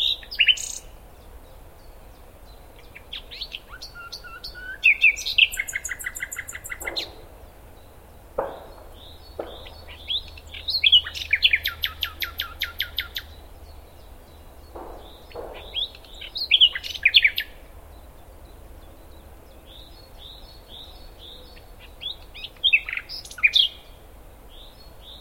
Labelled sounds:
Common Nightingale (Luscinia megarhynchos)
- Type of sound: song